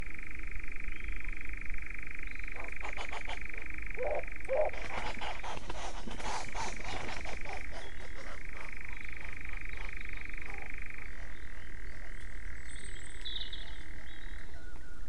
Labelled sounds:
Common Cuckoo (Cuculus canorus)
- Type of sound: call
- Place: Bishops Wood, near Chipnall, Shropshire/Staffordshire, England, United Kingdom
- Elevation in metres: 140
- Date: 2022-06-07 21:30